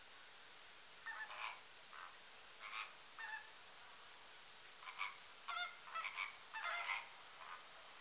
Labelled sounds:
Greater Flamingo (Phoenicopterus roseus)
- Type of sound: flight call
- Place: Garraf (near Vilanova i la Geltrú), Barcelona, Catalunya, Spain
- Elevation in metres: 20
- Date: 2020-03-26 23:00